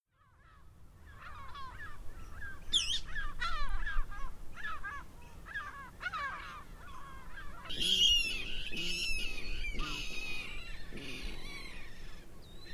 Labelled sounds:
Water Rail (Rallus aquaticus)
- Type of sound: call
- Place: Copeland Island, County Down, Northern Ireland, United Kingdom
- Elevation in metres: 30
- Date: 2014-07-31 08:30
- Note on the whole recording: Water Rails calls coming from impenetrable cover consisting of bracken (Pteridium) and Himalayan Balsam (Impatiens grandulifera) suggested that a pair and their chicks were present. I did not seen any of the birds. A range of calls include the following. First, 'sharming' : examples at 0:07, 0:22 and 1:56. The term is used to describe the wheezing, piglet-like grunts that are used by adults, presumably especially by a pair. Undoubtedly, two birds are calling simultaneously in all three sharming outbursts on the clip. According to A Stiefel and W Berg (1975, Beitr. Vogelkde. 21:330-339), the male emits individual syllables in a well-rounded fashion slowly and at lower pitch; the female delivery is more rapid and at a slightly higher pitch. The difference is said to be discernible in a duet. Secondly, the cheeping sound of chicks can be heard in several parts of the clip, such as from 0:12 for the next eight seconds. Thirdly, trademark 'kick' notes that can be heard during most of the year, particularly in calm weather. Examples are 0:29 and then almost one per second over the next four seconds, resuming at 1:25. Fourthly, a mournful keening note. Examples are 0:37 for almost the next minute (finishing at 1 minute, 24 seconds) and intermittently (a total of seven times) from 2:03 to the end of the clip. The exclamation that can be heard close to the beginning of the clip [0:02] is also typical, although whether a 'kick' or keening call is hard to decide (it does not matter which). Interestingly, two birds seem to exchange more subdued 'kick' notes from 1:37 for the next seven seconds. At 2:03, keening calls are responded to by a 'kick' note. Also on the recording are Herring and Lesser Black-backed Gulls, a Curlew 0:18 and, at 1:54, two introductory song notes from a Reed Bunting